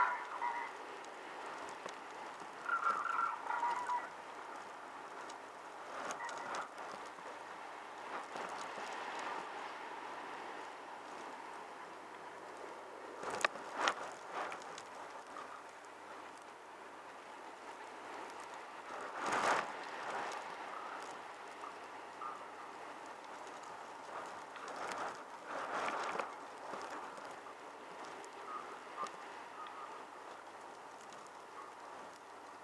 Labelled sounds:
Demoiselle Crane (Grus virgo)
- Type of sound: nocturnal flight call